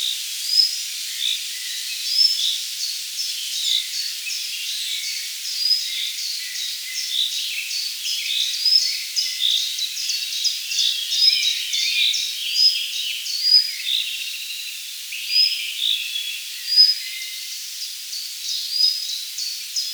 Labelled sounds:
Collared Flycatcher (Ficedula albicollis)
- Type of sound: alarm call